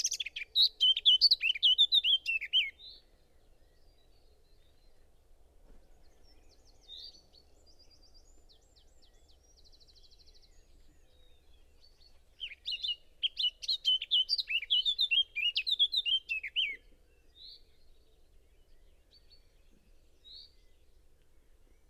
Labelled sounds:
Eurasian Blackcap (Sylvia atricapilla)
- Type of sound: song